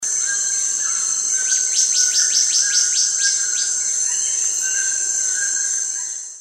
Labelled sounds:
Plain Xenops (Xenops minutus)
- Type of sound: song
- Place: Presidente Figueiredo. Road off BR-174 at km 85, Brazil
- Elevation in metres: 120
- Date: 2004-08-10 17:57